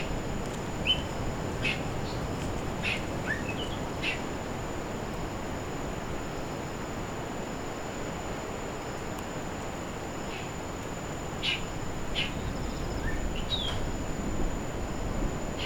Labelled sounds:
Cook Reed Warbler (Acrocephalus kerearako)
- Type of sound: call, song
- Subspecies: kerearako
- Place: Mangaia, Puna Tavaenga, New Zealand
- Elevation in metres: 20
- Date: 2017-03-14 08:30
- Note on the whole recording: Morning on North Coast. Barringtonia trees growing along inland cliff